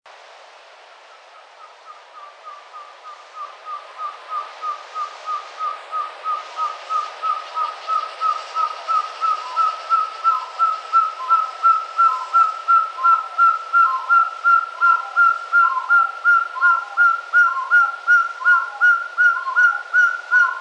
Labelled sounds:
Red-breasted Partridge (Arborophila hyperythra)
- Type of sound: song
- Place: Mount Kinabalu, Jalan Kinabalu, Sabah, Malaysia
- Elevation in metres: 1800
- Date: 2000-08-29 00:00